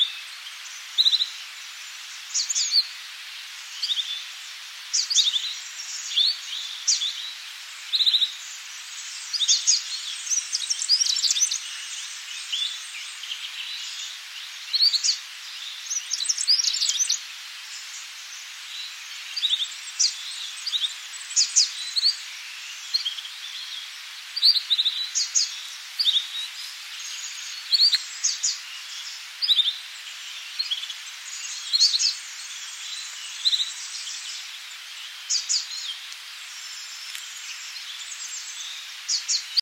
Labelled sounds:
Cape Canary (Serinus canicollis)
- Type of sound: call